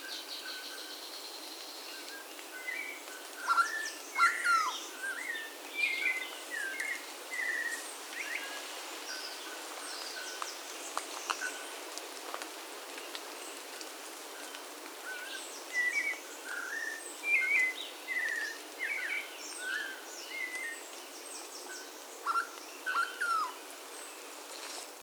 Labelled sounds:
White-necked Thrush (Turdus albicollis)
- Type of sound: song